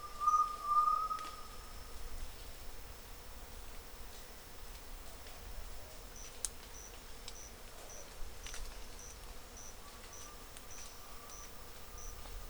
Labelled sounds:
Undulated Tinamou (Crypturellus undulatus)
- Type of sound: song